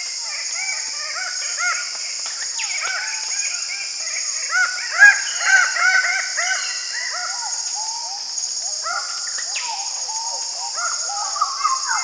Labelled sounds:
Red Bird-of-paradise (Paradisaea rubra)
- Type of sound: song